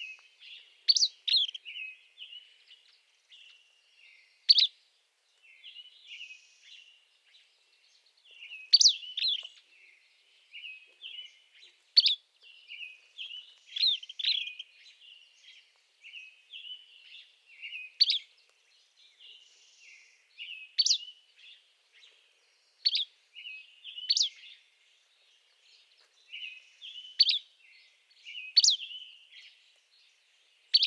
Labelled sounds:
Buff-breasted Flycatcher (Empidonax fulvifrons)